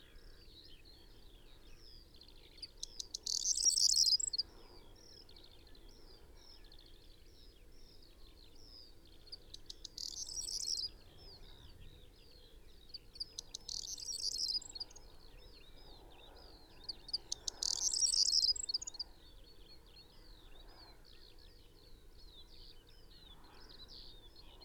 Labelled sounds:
Corn Bunting (Emberiza calandra)
- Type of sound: song
- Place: Ryedale District, (near Helperthorpe), North Yorkshire, England, United Kingdom
- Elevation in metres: 90
- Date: 2019-06-02 05:12